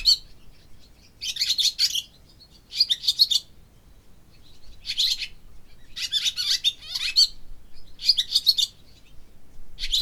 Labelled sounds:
Barn Swallow (Hirundo rustica)
- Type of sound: call